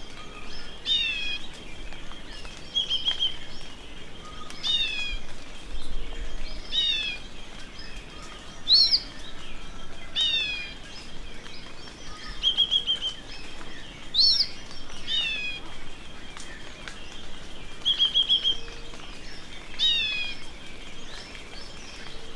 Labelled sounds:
Orange-bellied Euphonia (Euphonia xanthogaster)
- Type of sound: song